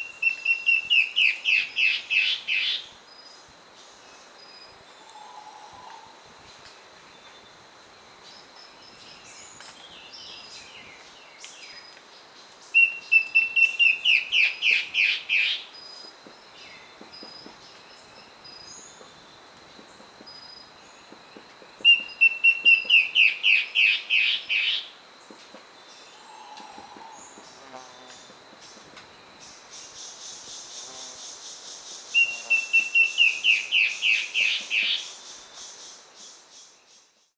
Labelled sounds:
Imeri Warbling Antbird (Hypocnemis flavescens)
- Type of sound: song